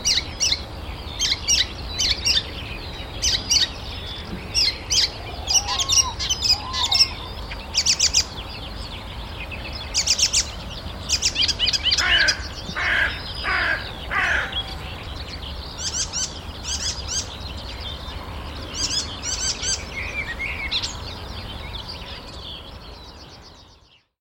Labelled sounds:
Icterine Warbler (Hippolais icterina)
- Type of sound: song